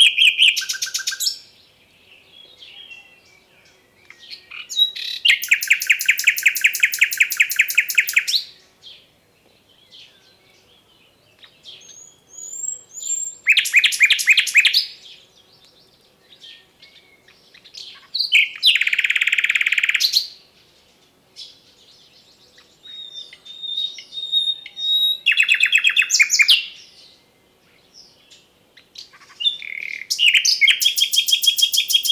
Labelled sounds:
Common Nightingale (Luscinia megarhynchos)
- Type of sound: song